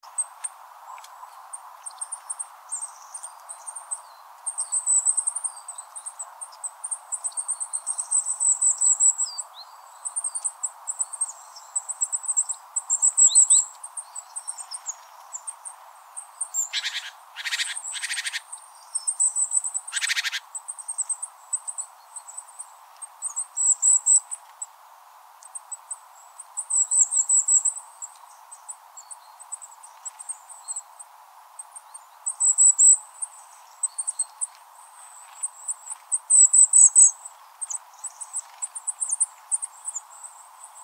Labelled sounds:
Goldcrest (Regulus regulus)
- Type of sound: call
- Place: Augsburg, Siebentischwald, east of past Behringer Hof, Germany
- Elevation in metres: 500
- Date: 2013-10-21 10:00